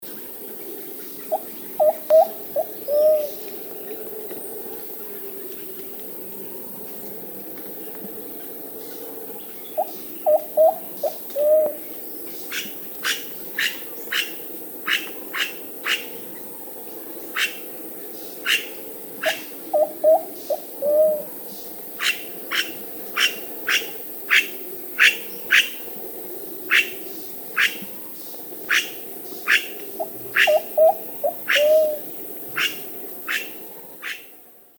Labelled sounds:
Plumbeous Pigeon (Patagioenas plumbea)
- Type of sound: song
- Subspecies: plumbea
- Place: Parque do Zizo, Sao Paulo state, Brazil
- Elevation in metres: 650
- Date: 2006-02-04 11:37